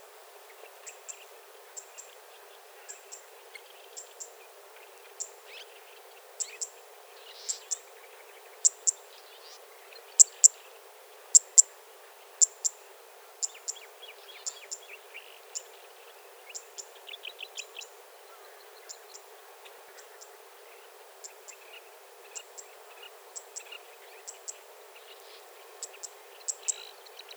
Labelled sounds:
Zitting Cisticola (Cisticola juncidis)
- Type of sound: flight call